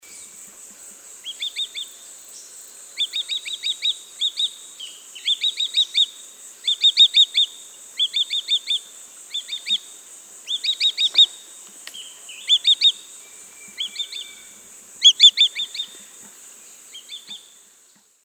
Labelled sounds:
Swallow-tailed Kite (Elanoides forficatus)
- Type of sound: flight call
- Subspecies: yetapa
- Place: Intervales State Park. Carmo road, Brazil
- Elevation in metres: 800
- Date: 2007-12-15 10:51
- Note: First two, then four birds soaring high over humid forest